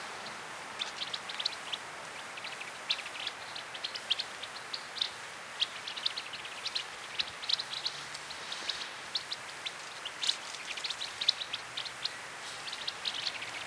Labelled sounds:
Rufous-banded Miner (Geositta rufipennis)
- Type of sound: call, flight call, chorus
- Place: Los Maitenes, Rio Colorado, San José de Maipo, Santiago, Chile
- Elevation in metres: 1000
- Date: 2022-07-15 13:30